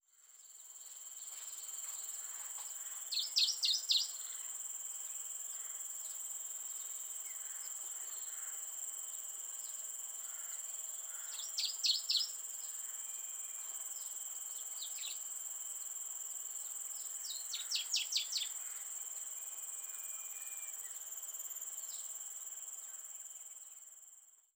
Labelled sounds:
Dusky Warbler (Phylloscopus fuscatus)
- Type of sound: song, subsong
- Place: Sungei Buloh Wetland Reserve, Singapore
- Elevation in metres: 10
- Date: 2023-05-06 11:30